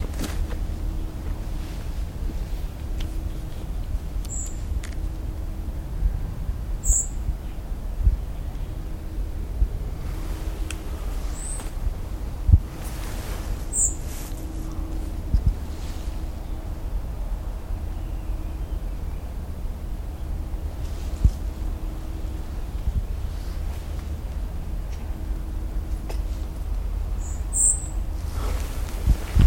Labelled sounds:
Japanese Thrush (Turdus cardis)
- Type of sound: call, flight call
- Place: Lieyu Township, Kinmen County, Taiwan
- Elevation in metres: 100
- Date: 2022-12-28 07:27